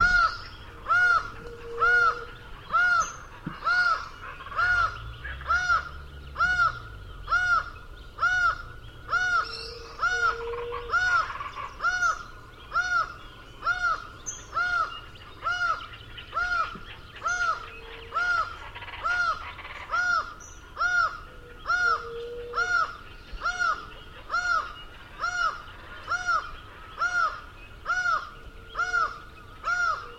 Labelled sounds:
Laughing Falcon (Herpetotheres cachinnans)
- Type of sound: song
- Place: El ocotal, Comala, Colima, Mexico
- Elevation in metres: 1400
- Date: 2016-08-22 08:00
- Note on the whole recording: wildtronics mono amplified dr05 monopod